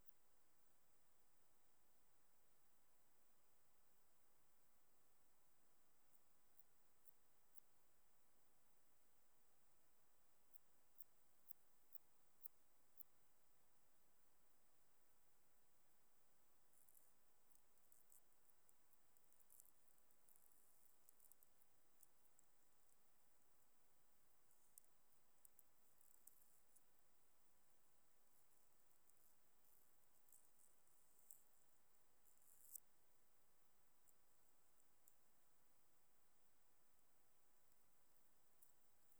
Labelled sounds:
Dark-palped Toothed Grasshopper (Stenobothrus grammicus)